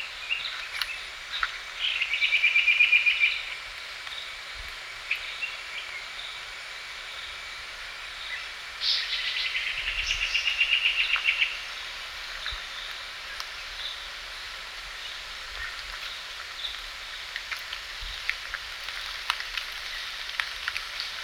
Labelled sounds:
Malabar Woodshrike (Tephrodornis sylvicola)
- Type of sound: song